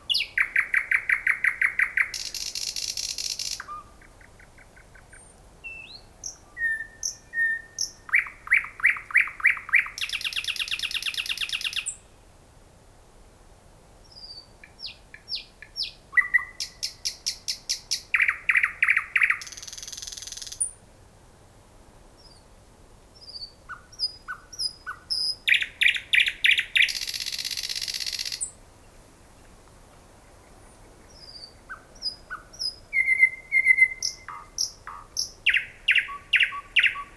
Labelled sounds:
Thrush Nightingale (Luscinia luscinia)
- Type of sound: song